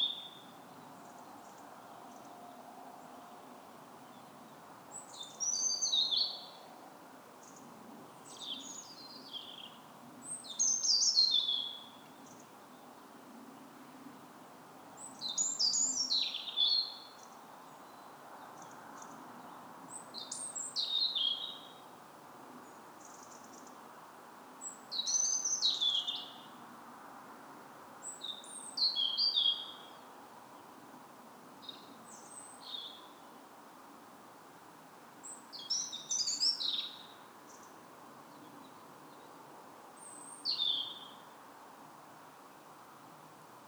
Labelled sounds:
European Robin (Erithacus rubecula)